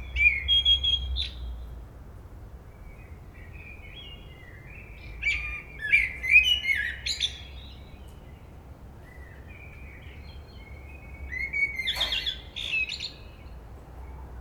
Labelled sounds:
Common Blackbird (Turdus merula)
- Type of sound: song